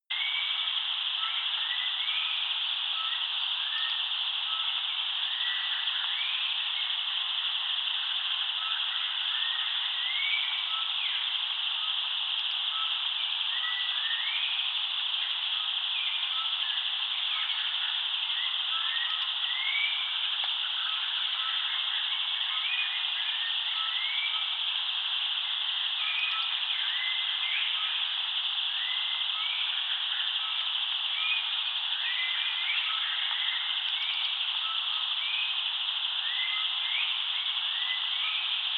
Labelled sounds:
Tanzanian Illadopsis (Illadopsis distans)
- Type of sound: call, song
- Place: Bezo_camp_site_Kimbola-general-area_ past UbiriVillage_South_Ukingu_(aka_Nguru)_Tanzania, Tanzania
- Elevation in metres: 990
- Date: 2021-09-04 06:35
- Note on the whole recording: Same as XC736664